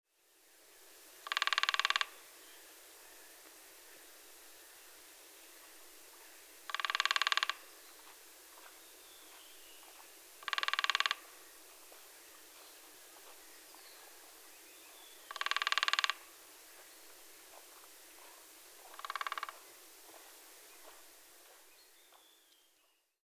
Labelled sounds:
Lesser Spotted Woodpecker (Dryobates minor)
- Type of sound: drumming
- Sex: male
- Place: Hornborgasjön, Västra Götalands län, Sweden
- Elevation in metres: 120
- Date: 1972-04-23 00:00